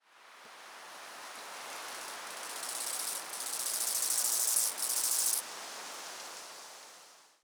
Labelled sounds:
Italian Bow-winged Grasshopper (Chorthippus rubratibialis)
- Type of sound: calling song
- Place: Montagna dei Fiori, TE, Italy
- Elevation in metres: 1100
- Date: 2023-11-03 12:30